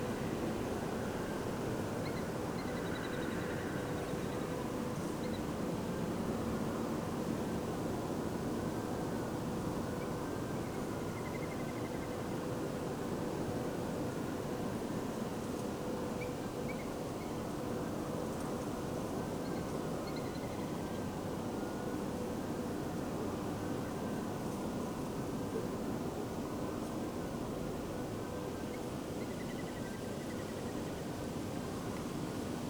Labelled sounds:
Little Grebe (Tachybaptus ruficollis)
- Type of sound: nocturnal flight call
- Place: Moeskroen, Henegouwen, Waals Gewest, Belgium
- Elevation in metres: 30
- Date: 2020-05-06 23:00